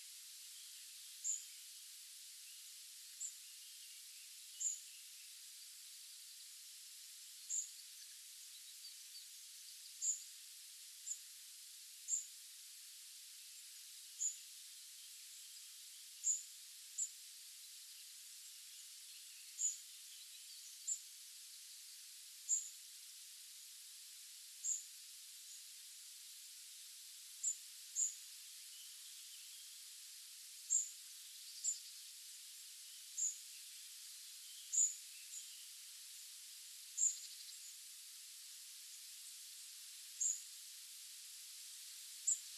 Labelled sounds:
Eurasian Wren (Troglodytes troglodytes)
- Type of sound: begging call